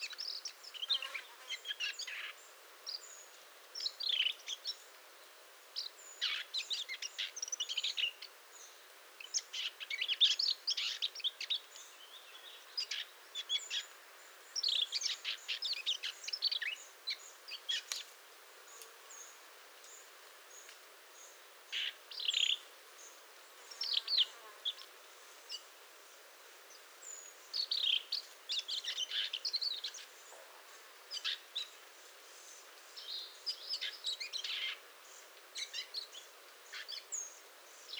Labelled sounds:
House Wren (Troglodytes aedon)